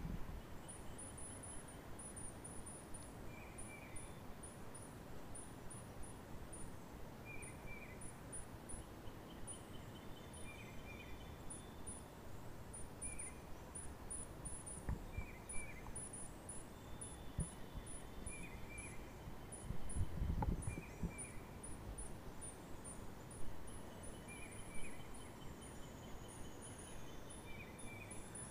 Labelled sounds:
Tufted Titmouse (Baeolophus bicolor)